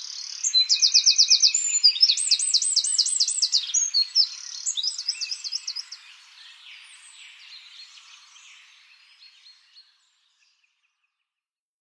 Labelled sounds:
Eurasian Wren (Troglodytes troglodytes)
- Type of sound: song